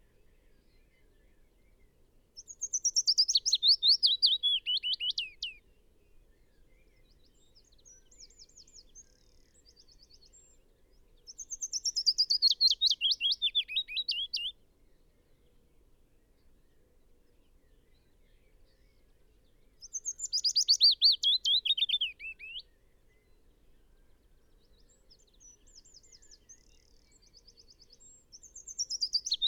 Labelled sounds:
Willow Warbler (Phylloscopus trochilus)
- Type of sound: song